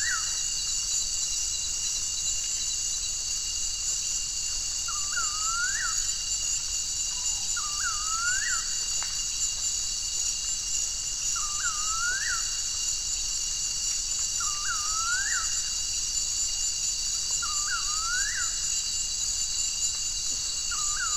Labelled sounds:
Silky-tailed Nightjar (Antrostomus sericocaudatus)